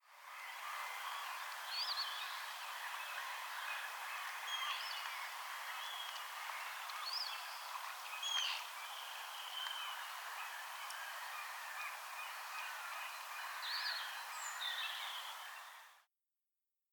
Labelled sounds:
Caspian Tern (Hydroprogne caspia)
- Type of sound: begging call
- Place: Hällögern; Västerbotten, Sweden
- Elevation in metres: 5
- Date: 2020-07-18 03:30